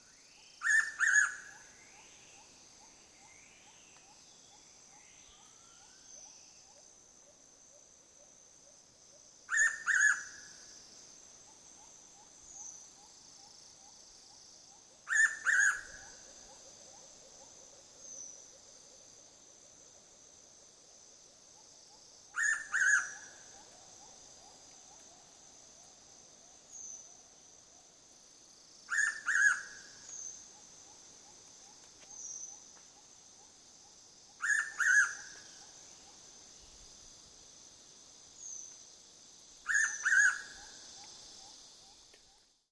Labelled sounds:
Hooded Pitta (Pitta sordida)
- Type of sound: song